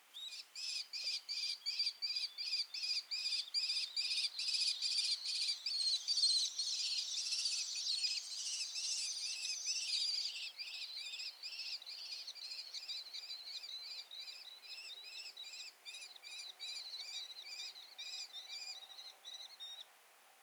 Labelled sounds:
Common Kestrel (Falco tinnunculus)
- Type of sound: begging call
- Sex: male
- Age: nestling
- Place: Kampinos NP, mazowieckie, Poland
- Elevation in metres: 70
- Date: 2020-07-14 14:20
- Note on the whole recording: crow nest on the pine, male feeds nestlings